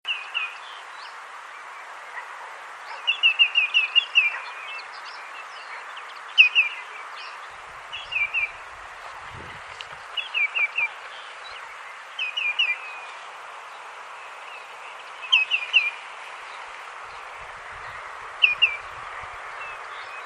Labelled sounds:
Common Greenshank (Tringa nebularia)
- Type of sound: call
- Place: Estuário do Cávado (near Fão), Esposende, Braga, Portugal
- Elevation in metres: 0
- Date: 2017-03-11 10:50